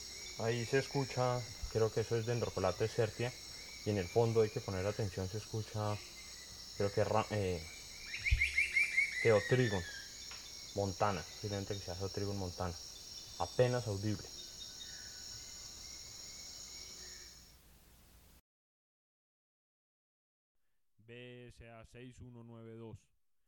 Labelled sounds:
Amazonian Barred Woodcreeper (Dendrocolaptes certhia)